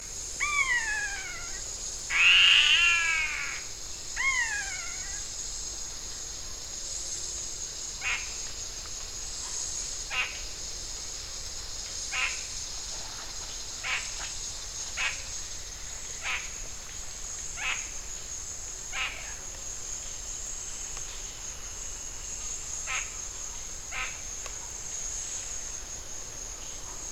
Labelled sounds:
Great Jacamar (Jacamerops aureus)
- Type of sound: call
- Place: Km 67 area, Bolivar 100 -, Venezuela
- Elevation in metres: 200
- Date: 2002-08-03 09:00